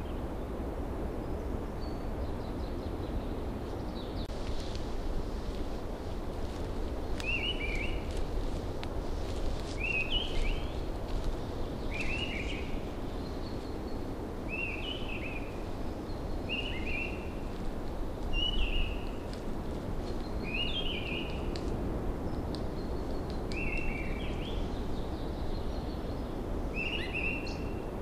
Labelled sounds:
Mistle Thrush (Turdus viscivorus)